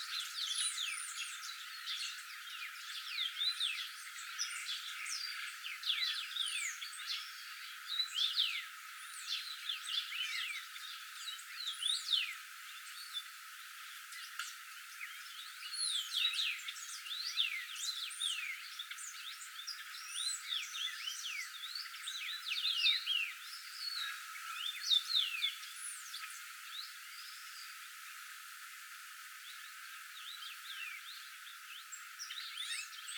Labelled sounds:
Common Rosefinch (Carpodacus erythrinus)